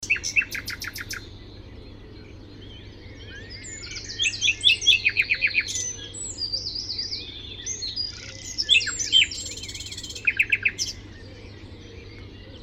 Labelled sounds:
Common Nightingale (Luscinia megarhynchos)
- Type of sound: song
- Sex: male
- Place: Houghton Regis, Central Bedfordshire, England, United Kingdom
- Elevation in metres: 130
- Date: 2004-05-23 05:30